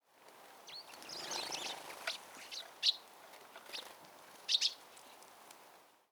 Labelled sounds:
Eurasian Tree Sparrow (Passer montanus)
- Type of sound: call
- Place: Järveküla, Viljandi Parish, Viljandi maakond, Estonia
- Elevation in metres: 50
- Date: 2024-01-20 11:00
- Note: "Chat" and "slivi" calls